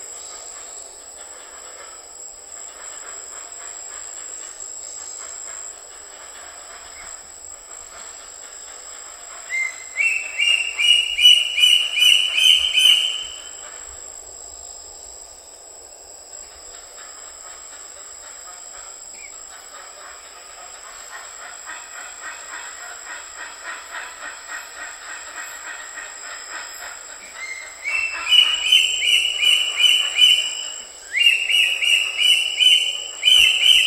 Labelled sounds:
Moluccan Goshawk (Accipiter henicogrammus)
- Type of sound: song